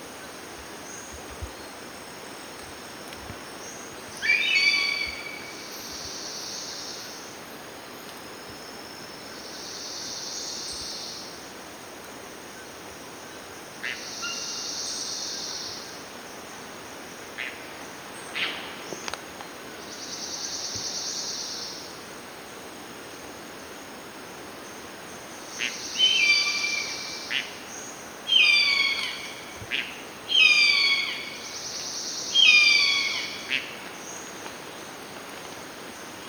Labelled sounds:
Harpy Eagle (Harpia harpyja)
- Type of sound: call, song
- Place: Tapajós National Forest, Brazil
- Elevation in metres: 170
- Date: 2016-11-28 08:00
- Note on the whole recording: A couple in a forest that burned one year ago, one of them carrying a branch. Catchment 261, in km 83 of Flona Tapajós. With Alex Lees. Calls and song